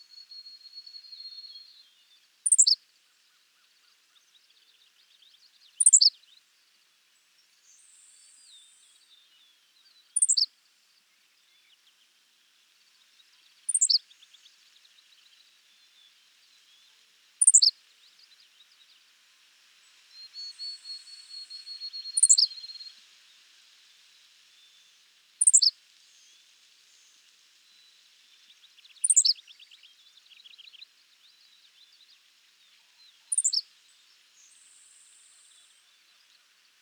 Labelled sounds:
Henslow's Sparrow (Centronyx henslowii)
- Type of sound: song